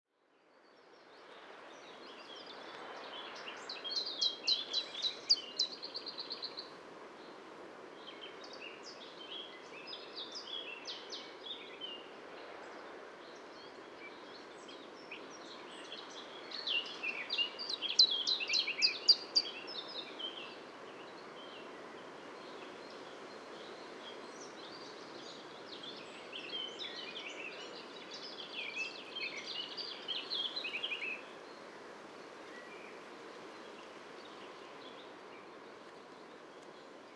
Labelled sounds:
Iberian Chiffchaff (Phylloscopus ibericus)
- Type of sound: song
- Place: Vargö, Styrsö Göteborg, Sweden
- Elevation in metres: 10
- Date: 2015-05-20 12:57